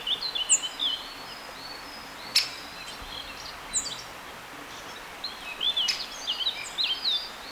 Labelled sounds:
Great Spotted Woodpecker (Dendrocopos major)
- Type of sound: call
- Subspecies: parroti
- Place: Restonica area, Corte, Haute-Corse, Corse, France
- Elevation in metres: 750
- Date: 2016-07-29 06:00